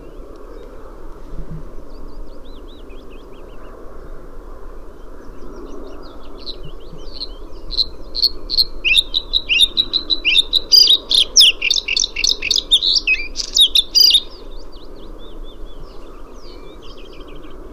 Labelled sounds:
Bluethroat (Luscinia svecica)
- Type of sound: song